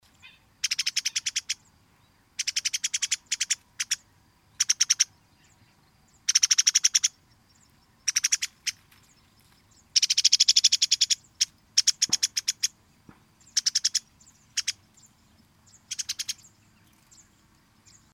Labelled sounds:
Cetti's Warbler (Cettia cetti)
- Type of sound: alarm call, call
- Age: adult
- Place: Torres de Segre, Segrià, Catalunya, Spain
- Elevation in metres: 120
- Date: 2023-08-20 10:00